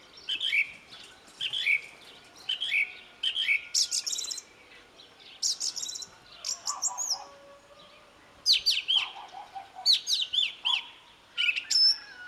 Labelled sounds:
Song Thrush (Turdus philomelos)
- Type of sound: song